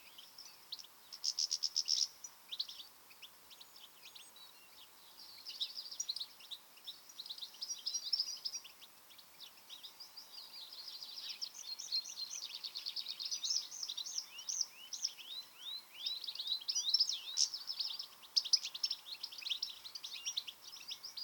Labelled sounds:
European Goldfinch (Carduelis carduelis)
- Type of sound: song